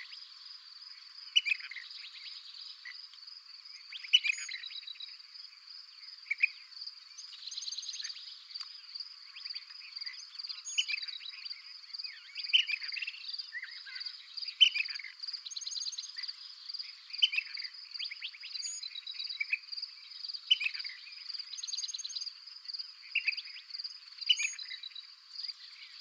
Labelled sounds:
Ash-throated Flycatcher (Myiarchus cinerascens)
- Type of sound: dawn song